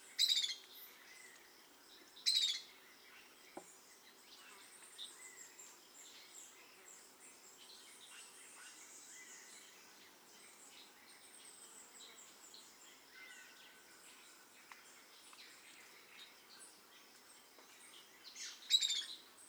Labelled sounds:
Fork-tailed Tody-Tyrant (Hemitriccus furcatus)
- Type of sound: song